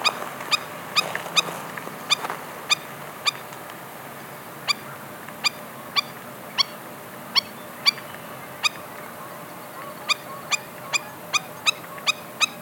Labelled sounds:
Black-necked Stilt (Himantopus mexicanus)
- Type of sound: alarm call